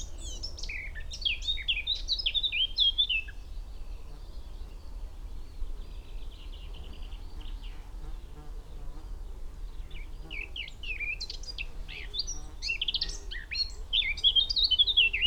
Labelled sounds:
Eurasian Blackcap (Sylvia atricapilla)
- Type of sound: song